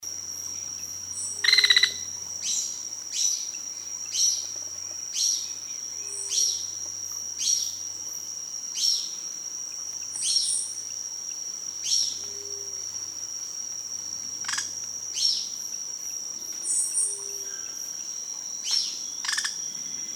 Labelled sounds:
Eye-ringed Tody-Tyrant (Hemitriccus orbitatus)
- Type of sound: song
- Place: Ubatuba, SP. Folha Seca, Brazil
- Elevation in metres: 30
- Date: 2002-06-10 16:56
- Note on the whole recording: lowland humid forest - diferent individual from that recorded in XC284332